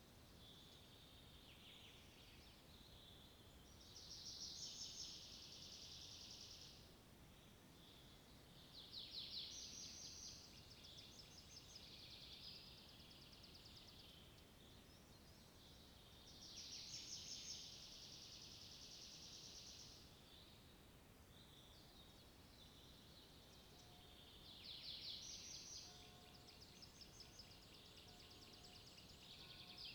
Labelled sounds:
Tree Pipit (Anthus trivialis)
- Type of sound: song